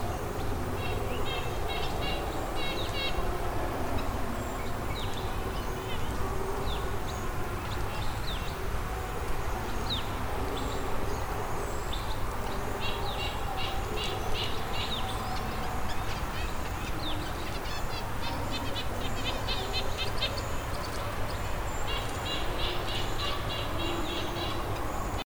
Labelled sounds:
Red-breasted Nuthatch (Sitta canadensis)
- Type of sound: RBNU scraping calls included. Recorded on a Marantz PMD661 recorder using a Sennheiser ME66 microphone. playback-used:no